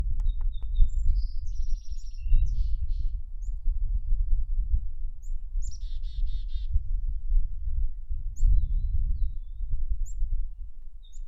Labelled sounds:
Song Sparrow (Melospiza melodia)
- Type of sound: song
- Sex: male
- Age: adult
- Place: Selwyn (near Bridgenorth), Peterborough County, Ontario, Canada
- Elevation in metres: 260
- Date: 2020-04-23 08:30